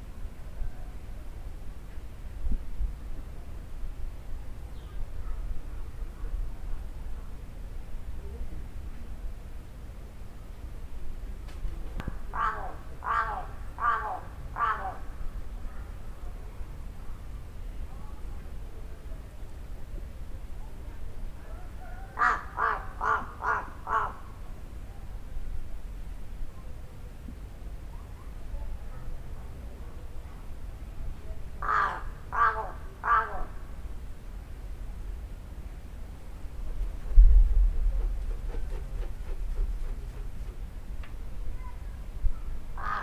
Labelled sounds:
Large-billed Crow (Corvus macrorhynchos)
- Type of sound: call